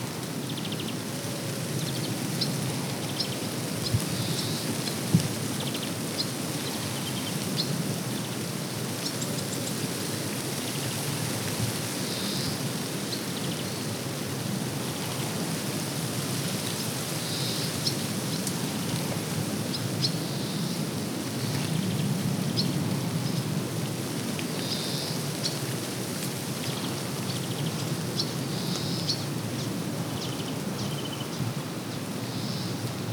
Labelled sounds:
Barn Swallow (Hirundo rustica)
- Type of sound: flight call